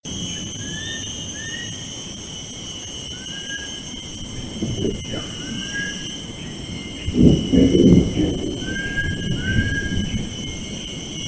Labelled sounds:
Changeable Hawk-Eagle (Nisaetus cirrhatus)
- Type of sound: call
- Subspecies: limnaeetus
- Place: Ayer Hitam Forest Reserve, Puchong, Selangor, Malaysia
- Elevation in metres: 50
- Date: 2021-04-19 14:49